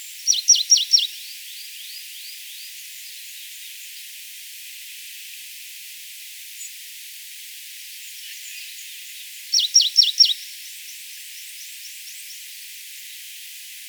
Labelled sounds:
Dusky Warbler (Phylloscopus fuscatus)
- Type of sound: song
- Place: Baikal Ringing Station, Tankhoy, Irkutsk, Russian Federation
- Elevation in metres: 440
- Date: 2018-06-09 06:59